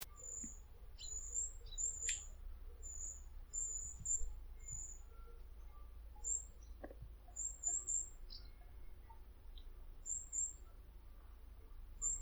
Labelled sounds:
Goldcrest (Regulus regulus)
- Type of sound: call
- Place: Brentonico, Provincia di Trento, Trentino-Alto Adige, Italy
- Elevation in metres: 1600
- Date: 2016-08-08 10:45